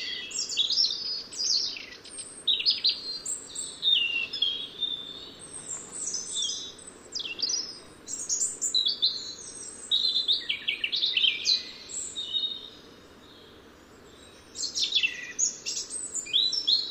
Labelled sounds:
European Robin (Erithacus rubecula)
- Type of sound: song